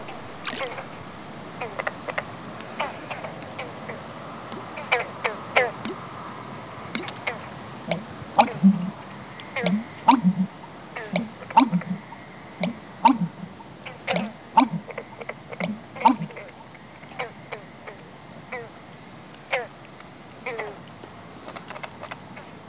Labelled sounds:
American Bittern (Botaurus lentiginosus)
- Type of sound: song
- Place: Budd's Bogs, Southampton Twp. NJ, United States
- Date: 1996-06-08
- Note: the deep gulping sounds